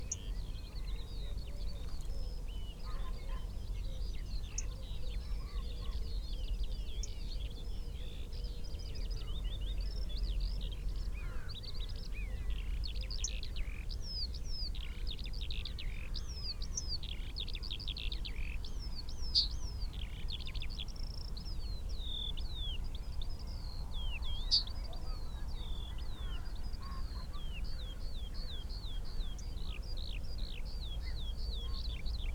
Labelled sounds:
Yellowhammer (Emberiza citrinella)
- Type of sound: call, song
- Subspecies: citrinella
- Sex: male
- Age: adult
- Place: Ryedale District (near West Lutton), North Yorkshire, England, United Kingdom
- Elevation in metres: 90
- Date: 2021-04-14 07:30
- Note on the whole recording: Yellowhammer call ... song ... xlr SASS to Zoom H5 ... unattended extended unedited recording ... background noise